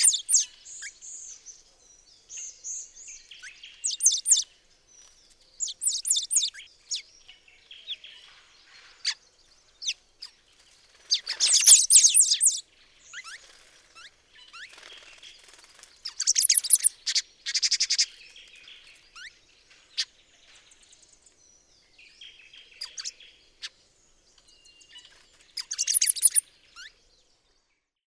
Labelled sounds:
Sakalava Weaver (Ploceus sakalava)